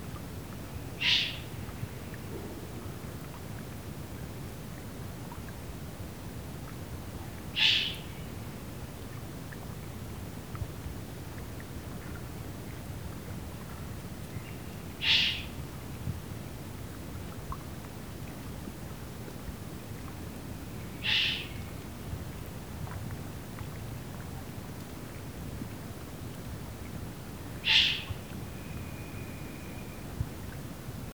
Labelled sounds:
Eurasian Eagle-Owl (Bubo bubo)
- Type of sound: begging call